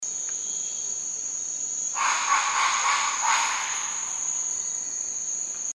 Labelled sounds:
Marail Guan (Penelope marail)
- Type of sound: call
- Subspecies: jacupeba
- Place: Almeirim/Pará, Brazil
- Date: 2011-08-02 06:00